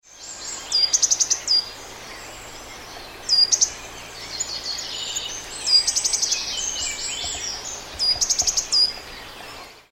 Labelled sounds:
Eurasian Blue Tit (Cyanistes caeruleus)
- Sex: male
- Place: Sisalde, Ames, A Coruña, Galicia, Spain
- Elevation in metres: 30
- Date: 2021-02-16 11:30